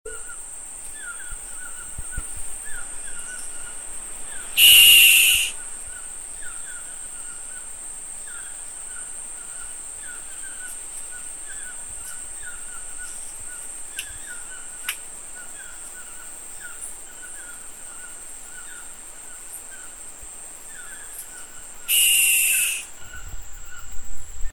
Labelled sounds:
Lita Woodpecker (Piculus litae)
- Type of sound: call
- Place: Dagua, Valle del Cauca, Colombia
- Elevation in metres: 800
- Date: 2017-01-29 08:00